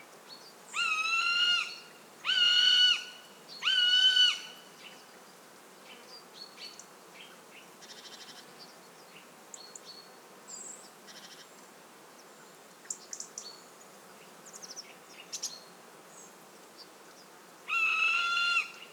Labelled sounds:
Common Buzzard (Buteo buteo)
- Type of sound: begging call